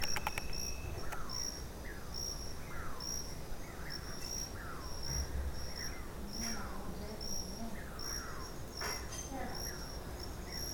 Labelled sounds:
Pauraque (Nyctidromus albicollis)
- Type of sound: song
- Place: Jorupe reserve, east of Macará, Loja, Ecuador
- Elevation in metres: 700
- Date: 2019-03-06 19:00